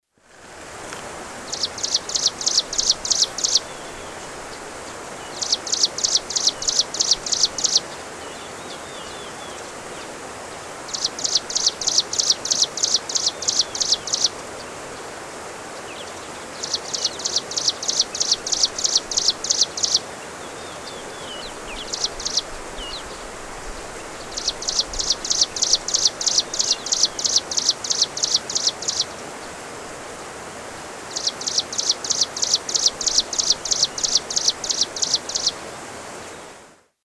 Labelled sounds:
Striped Prinia (Prinia striata)
- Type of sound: song
- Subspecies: striata
- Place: Wuling Recreation Area, Shei-pa National Park, Taiwan
- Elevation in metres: 1800
- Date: 2010-06-23 17:00